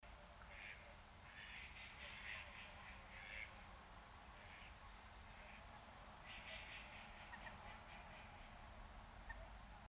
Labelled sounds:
Common Kingfisher (Alcedo atthis)
- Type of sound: call, flight call
- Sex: female, male
- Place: Córdoba, Córdoba, Andalucía, Spain
- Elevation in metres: 90
- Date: 2018-01-01